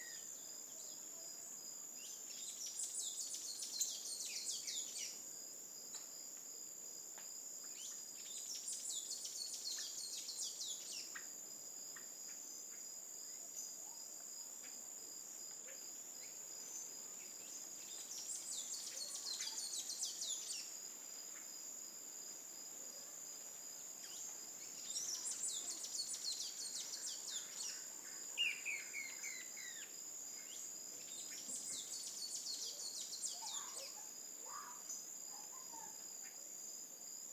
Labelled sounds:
Blue-grey Tanager (Thraupis episcopus)
- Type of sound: call
- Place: Santa Marta, Magdalena, Colombia
- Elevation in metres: 20
- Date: 2017-10-05 10:00